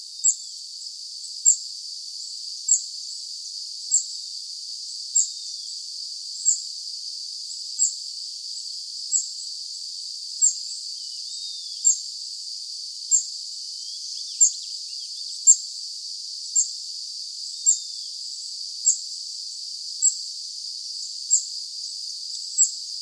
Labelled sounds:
Flame-Breasted Flowerpecker (Dicaeum erythrothorax)
- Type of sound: call
- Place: Air Buaya, Kabupaten Buru, Maluku, Indonesia
- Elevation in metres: 900
- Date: 2017-08-22 07:30